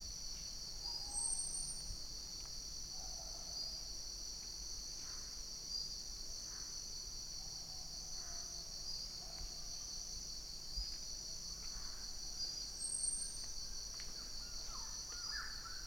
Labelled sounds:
Timor Stubtail (Urosphena subulata)
- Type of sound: song
- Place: Apui, Alor, Indonesia
- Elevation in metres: 750
- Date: 2016-10-19 17:30